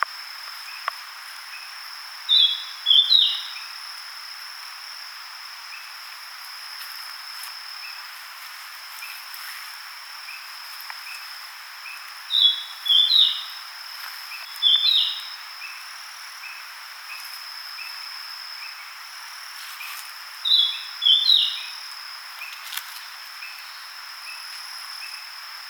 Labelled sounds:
Neumann's Warbler (Urosphena neumanni)
- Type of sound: call
- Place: Buhoma2, Bwindi Impenetrable Forest, Uganda
- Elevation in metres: 1500
- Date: 2018-08-08 09:30
- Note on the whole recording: Natural calls from same single individual as XC432816 in dense undergrowth of primary forest, about 100 meters from main trail, 5 kms. from park entrance. Recorded about 15 minutes after XC432816 and 50 meters further away from waterfall